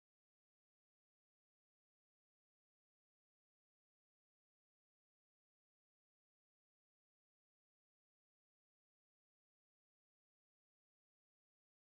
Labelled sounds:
Mourning Wheatear (Oenanthe lugens)
- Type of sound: song